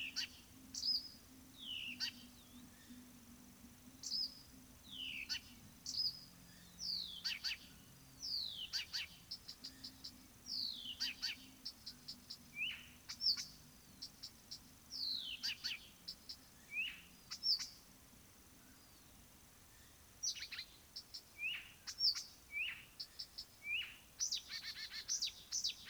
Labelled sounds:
Blyth's Reed Warbler (Acrocephalus dumetorum)
- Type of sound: song